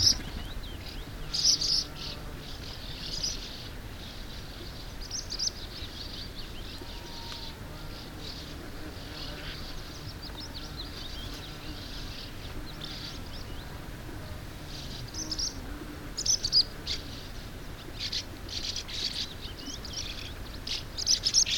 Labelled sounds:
Sand Martin (Riparia riparia)